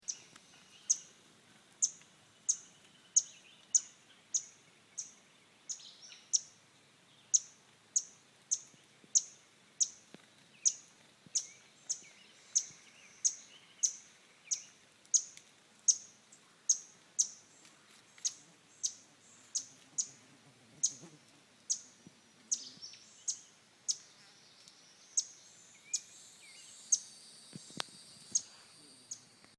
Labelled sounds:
Worm-eating Warbler (Helmitheros vermivorum)
- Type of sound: alarm call
- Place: Cretaceous Hills Nature Preserve, Pope County, Illinois, United States
- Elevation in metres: 110
- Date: 2011-07-02 11:00